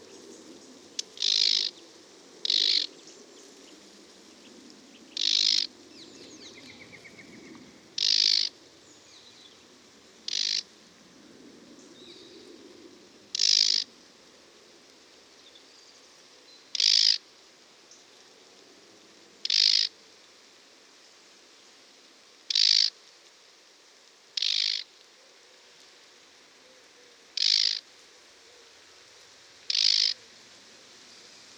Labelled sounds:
Marsh Warbler (Acrocephalus palustris)